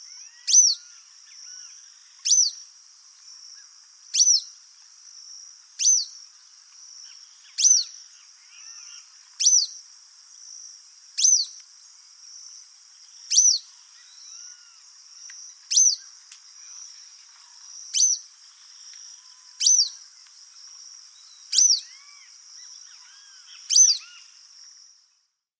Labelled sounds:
Social Flycatcher (Myiozetetes similis)
- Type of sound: call
- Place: Reserva Ecológica de Guapi Açu (REGUA), RJ, Brazil
- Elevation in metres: 30
- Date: 2015-09-28 17:00